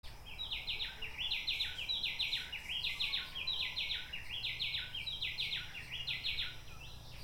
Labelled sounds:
Buff-breasted Wren (Cantorchilus leucotis)
- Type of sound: song
- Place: La Candelaria, vereda El Guira (Tauramena, Casanare), Colombia
- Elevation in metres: 190
- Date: 2015-05-05 06:21